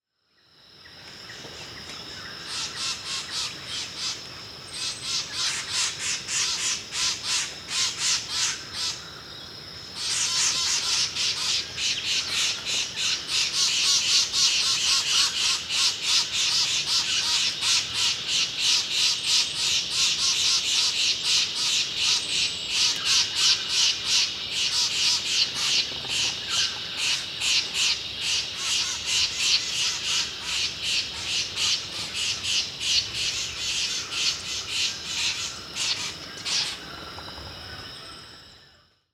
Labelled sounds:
White-naped Honeyeater (Melithreptus lunatus)
- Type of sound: call
- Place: Coorongooba campground, Wollemi NP, New South Wales, Australia
- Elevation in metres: 280
- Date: 2019-03-04 18:00